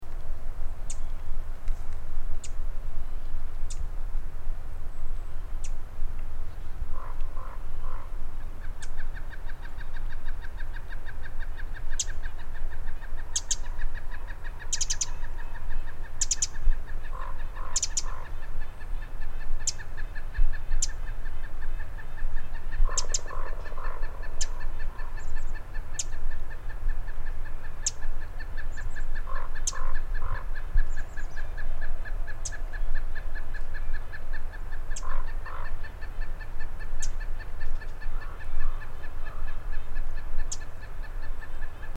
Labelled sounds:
Pacific Wren (Troglodytes pacificus)
- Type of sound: call
- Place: Burgoyne Bay Park, Saltspring Island, BC, Canada
- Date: 2013-02-09 08:08